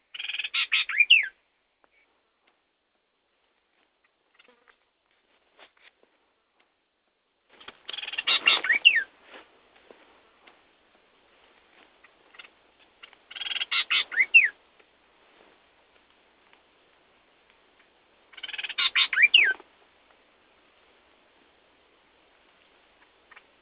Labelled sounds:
Marsh Babbler (Pellorneum palustre)
- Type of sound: song
- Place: Dibru Saikhowa National Park, Assam, India
- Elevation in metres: 120
- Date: 2007-12-23 13:30